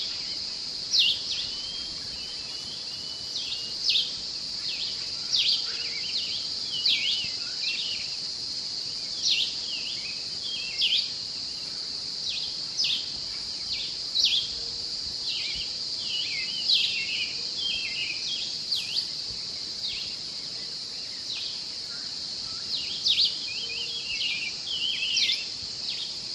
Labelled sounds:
Chivi Vireo (Vireo chivi)
- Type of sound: song